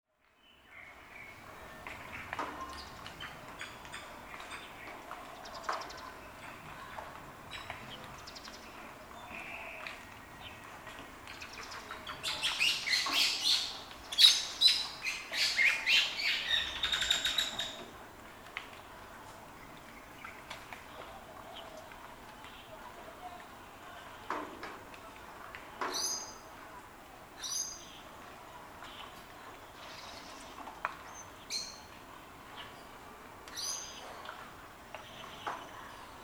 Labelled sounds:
Chinese Blackbird (Turdus mandarinus)
- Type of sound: alarm call, call
- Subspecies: mandarinus
- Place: Tianlin Community, Shanghai, China
- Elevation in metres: 10
- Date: 2022-05-12 13:30